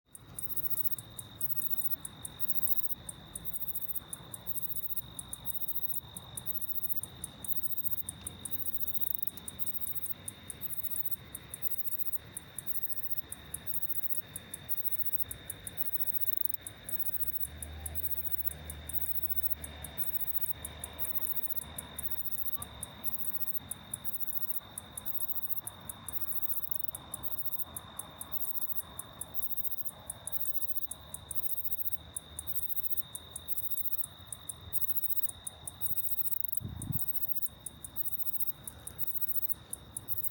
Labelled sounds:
Platycleis intermedia
- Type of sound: calling song
- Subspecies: mesopotamica
- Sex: male
- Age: adult
- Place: Aglantzia, Nicosia, Cyprus
- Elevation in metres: 130
- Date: 2023-07-03 22:00
- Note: Not 100% sure about the identification